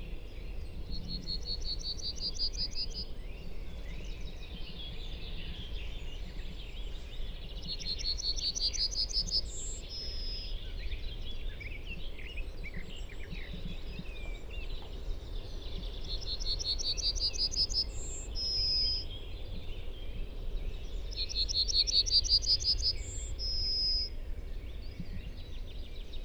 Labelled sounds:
Yellowhammer (Emberiza citrinella)
- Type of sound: song
- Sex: male
- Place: Arrondissement de Bastogne (near Gouvy), Luxembourg, Région Wallonne, Belgium
- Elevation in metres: 440
- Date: 2023-05-10 08:00